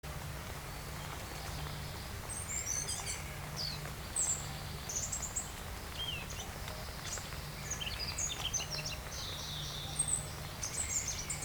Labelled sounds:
Asian Brown Flycatcher (Muscicapa dauurica)
- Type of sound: call, song
- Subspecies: dauurica
- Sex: male
- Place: Gornyy Khutor, Chernigovskiy rayon, Primorskiy kray, Russian Federation
- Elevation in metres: 180
- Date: 2015-05-14 10:00